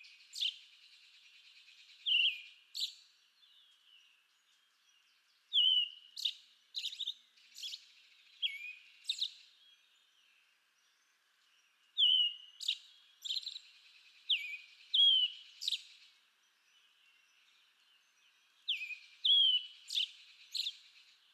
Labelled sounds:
American Robin (Turdus migratorius)
- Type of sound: song